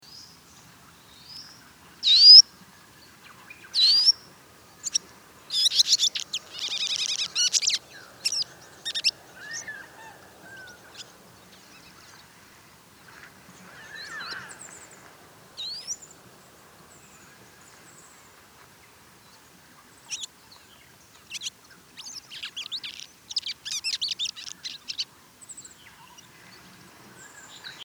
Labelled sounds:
Welcome Swallow (Hirundo neoxena)
- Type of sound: call, flight call
- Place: Bakers Beach, Tasmania, Australia
- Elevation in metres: 10
- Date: 2020-06-29 10:30